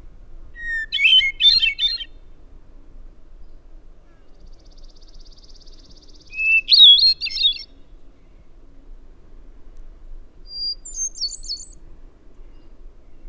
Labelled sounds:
Hermit Thrush (Catharus guttatus)
- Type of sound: song